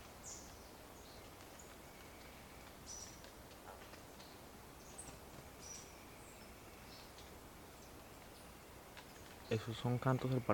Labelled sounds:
Hooded Mountain Tanager (Buthraupis montana)